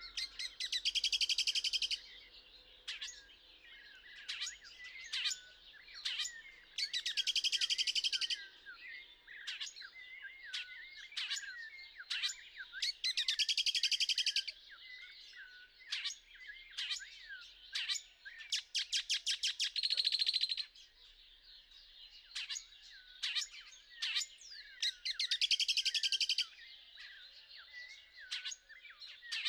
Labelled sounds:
White-throated Towhee (Melozone albicollis)
- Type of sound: song